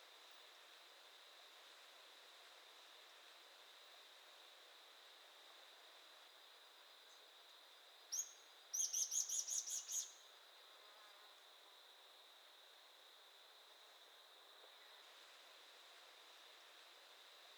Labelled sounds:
Yellow-olive Flatbill (Tolmomyias sulphurescens)
- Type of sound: call?